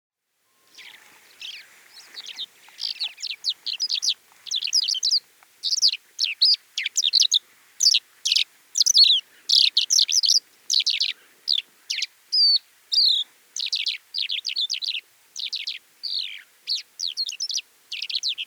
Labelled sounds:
Asian Short-toed Lark (Alaudala cheleensis)
- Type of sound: song
- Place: Zhangjiakou Shi, Hebei Sheng, China
- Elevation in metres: 480
- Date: 2020-01-22 10:55